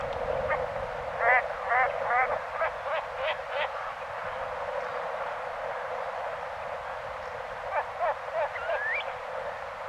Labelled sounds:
Puna Ibis (Plegadis ridgwayi)
- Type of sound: call
- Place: Laguna Paraiso, Lima, Peru
- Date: 2008-07-23 12:00
- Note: ID certainty 100%. (Archiv. tape 531 side A track 80 seq. A)